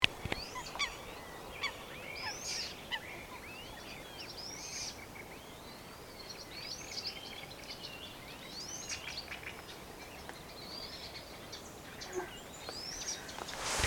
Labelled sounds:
Eurasian Coot (Fulica atra)
- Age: juvenile
- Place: Gmina Orońsko (near Orońsko), szydłowiecki, mazowieckie, Poland
- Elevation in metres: 170
- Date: 2015-05-27 18:00